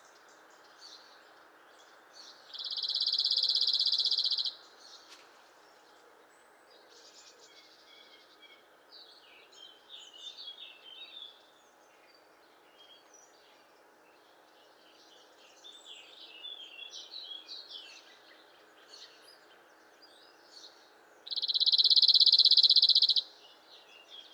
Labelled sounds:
Cirl Bunting (Emberiza cirlus)